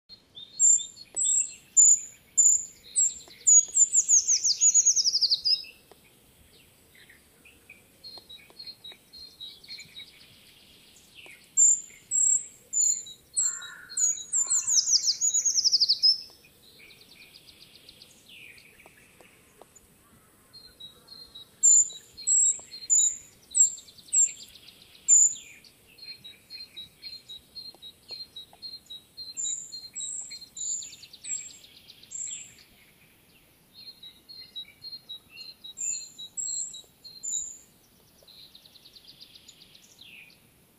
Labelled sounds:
Eurasian Treecreeper (Certhia familiaris)
- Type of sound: call, song
- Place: Oder-Spree (near Tauche), Brandenburg, Germany
- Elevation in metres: 70
- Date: 2016-04-23 05:30